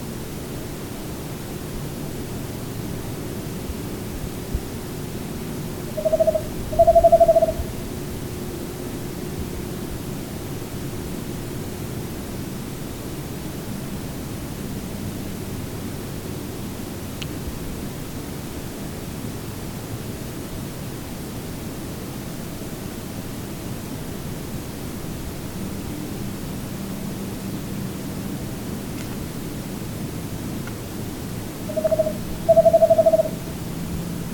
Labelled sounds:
Western Screech Owl (Megascops kennicottii)
- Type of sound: call